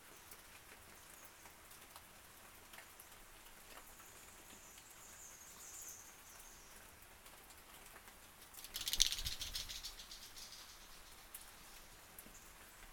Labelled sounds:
Ameline Swiftlet (Aerodramus amelis)
- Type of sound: masl approx echo location